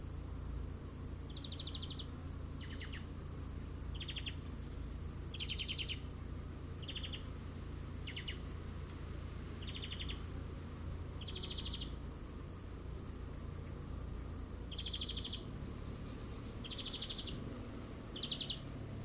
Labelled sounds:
European Greenfinch (Chloris chloris)
- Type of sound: call, flight call
- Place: Region Hannover (near Uetze), Niedersachsen, Germany
- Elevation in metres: 60
- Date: 2021-07-27 12:25
- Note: Tascam DR-05X – recording not modified. Habitat: House gardens